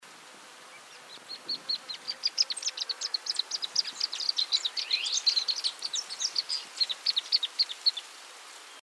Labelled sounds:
Streak-fronted Thornbird (Phacellodomus striaticeps)
- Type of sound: song
- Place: Pongo, Cochabamba Department, Bolivia
- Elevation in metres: 3900
- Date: 2009-09-23 10:30
- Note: Natural song from a pair in arid temperate scrub with some Polylepis in gully